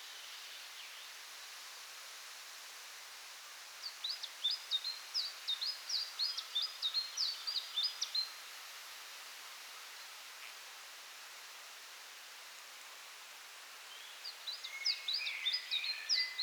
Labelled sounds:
Common Chiffchaff (Phylloscopus collybita)
- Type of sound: song